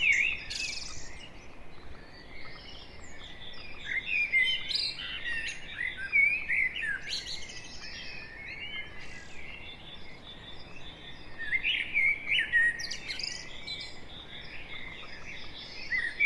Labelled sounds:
Common Blackbird (Turdus merula)
- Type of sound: song